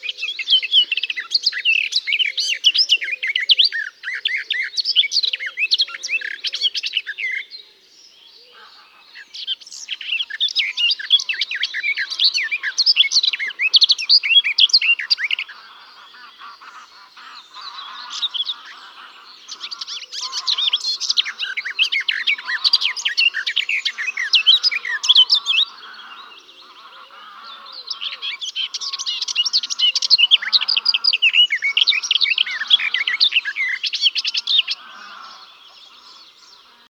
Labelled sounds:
Garden Warbler (Sylvia borin)
- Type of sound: Song